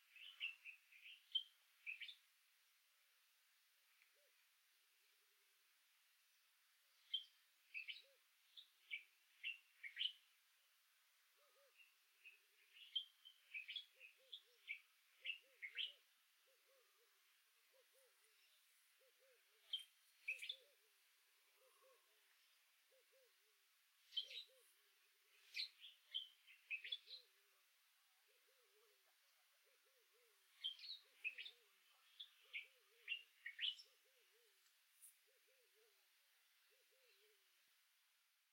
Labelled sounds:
Common Bulbul (Pycnonotus barbatus)
- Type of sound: song